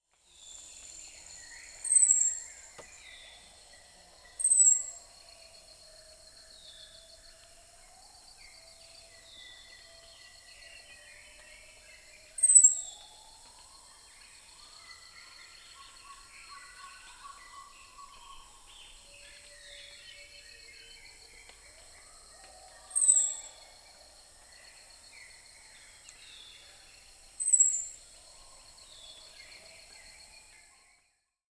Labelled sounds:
Yellow-breasted Flowerpecker (Prionochilus maculatus)
- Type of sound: call
- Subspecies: oblitus
- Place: Ulu Muda, Kedah (nr Earth Lodge), Malaysia
- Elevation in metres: 120
- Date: 2018-03-21 08:00